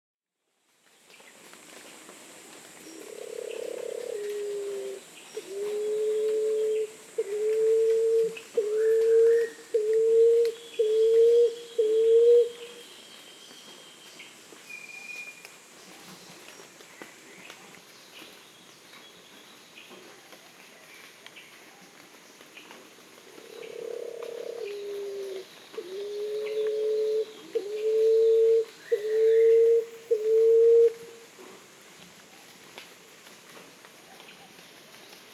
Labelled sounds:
Pacific Emerald Dove (Chalcophaps longirostris)
- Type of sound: song
- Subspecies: rogersi
- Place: Julatten, Mareeba Shire, Queensland, Australia
- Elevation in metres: 460
- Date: 2020-01-15 10:00